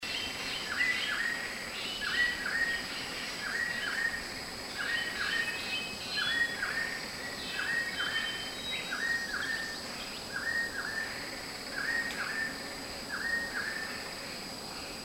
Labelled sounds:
Yellow-billed Cacique (Amblycercus holosericeus)
- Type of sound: song
- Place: Reserva de Vida Silvestre El Armado, Olancho, Honduras
- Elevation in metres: 1900
- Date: 2013-05-10 06:00